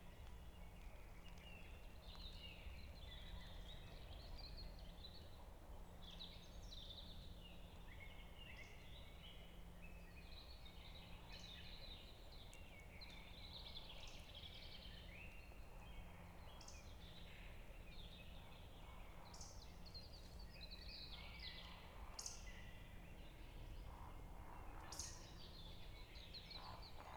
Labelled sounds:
Eurasian Woodcock (Scolopax rusticola)
- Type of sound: song